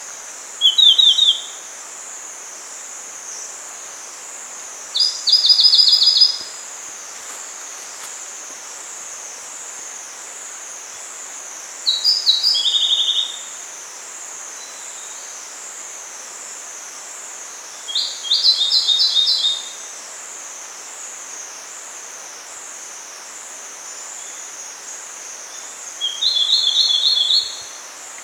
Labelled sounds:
White-spectacled Warbler (Phylloscopus intermedius)
- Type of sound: call, song
- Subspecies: ocularis
- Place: Đạ M'Rong, Đam Rông, Lâm Đồng, Vietnam
- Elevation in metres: 1600
- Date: 2018-03-30 08:00